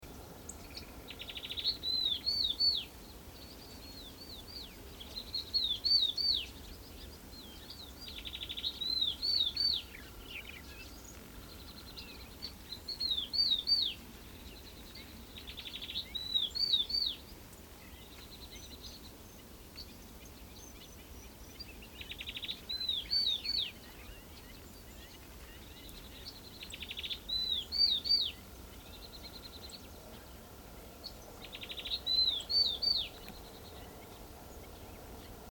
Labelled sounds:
Vinous-throated Parrotbill (Sinosuthora webbiana)
- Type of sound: song
- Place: Shahe Reservoir, Beijing, China
- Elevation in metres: 40
- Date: 2022-05-04 09:00